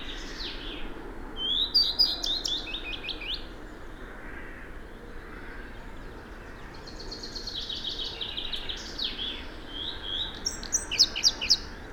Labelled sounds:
Common Redstart (Phoenicurus phoenicurus)
- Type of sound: song